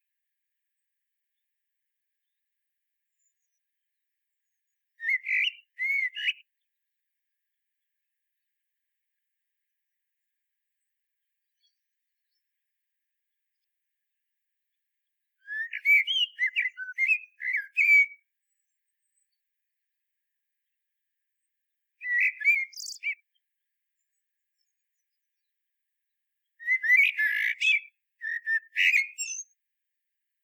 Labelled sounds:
Common Blackbird (Turdus merula)
- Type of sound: song